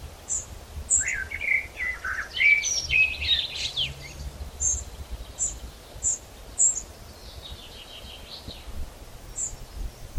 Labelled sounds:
Common Blackbird (Turdus merula)
- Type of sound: song